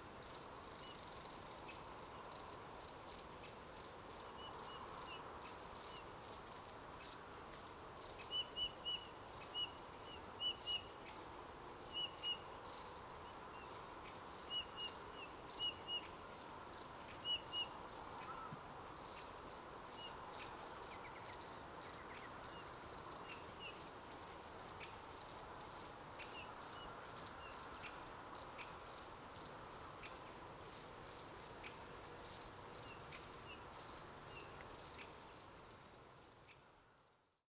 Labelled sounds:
Eurasian Bullfinch (Pyrrhula pyrrhula)
- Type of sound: call